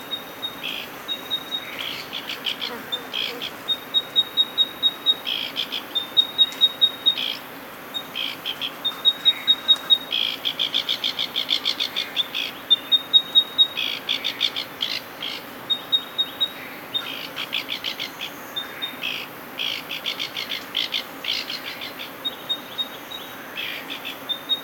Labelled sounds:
Sharpe's Akalat (Sheppardia sharpei)
- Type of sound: alarm call
- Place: Vikongwa camp and general area, Ndundulu, Udzungwa Mts, Tanzania
- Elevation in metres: 1385
- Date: 2018-11-03 16:03